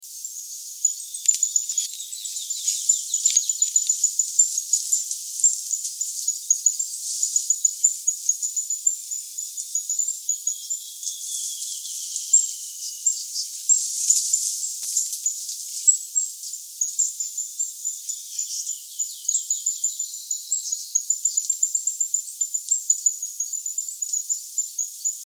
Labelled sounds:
Yellow-bellied Sunbird-Asity (Neodrepanis hypoxantha)
- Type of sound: call
- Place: Ranomafana National Park, Madagascar
- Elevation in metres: 1201
- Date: 2010-11-12 8:14